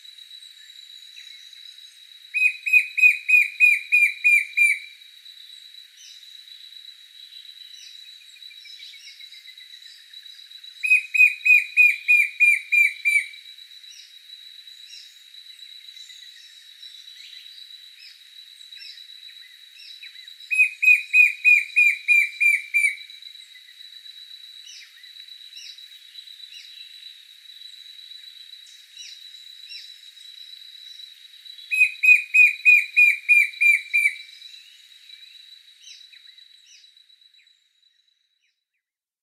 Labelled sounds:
White-shouldered Fire-eye (Pyriglena leucoptera)
- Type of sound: song